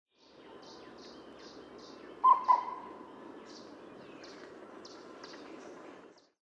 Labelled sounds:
Purple-crested Turaco (Gallirex porphyreolophus)
- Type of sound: call
- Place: Dlinza Forest Nature Reserve, Kwazulu-Natal, South Africa
- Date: 2014-11-01 10:00